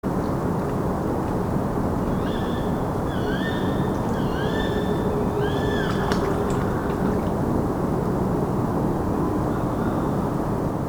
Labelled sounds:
Tawny Owl (Strix aluco)
- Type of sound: call
- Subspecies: aluco
- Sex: female
- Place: Cheboksary, gorod Cheboksary, Chuvash Republic, Russian Federation
- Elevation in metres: 160
- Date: 2019-09-01 23:30